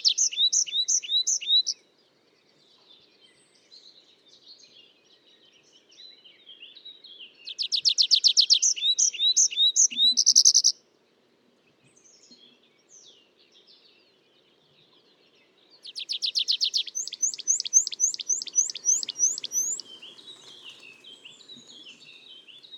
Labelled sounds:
Tree Pipit (Anthus trivialis)
- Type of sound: song